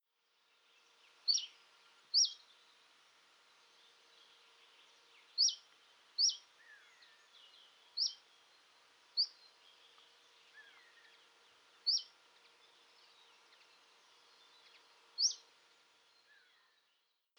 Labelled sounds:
Common Chiffchaff (Phylloscopus collybita)
- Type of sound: call
- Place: Emst, Epe, Gelderland, Netherlands
- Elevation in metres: 30
- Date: 2017-04-19 06:38
- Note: seehoo-calls, as many of them do this year... influx of eastern females orso? They seem to be paired with normal singing males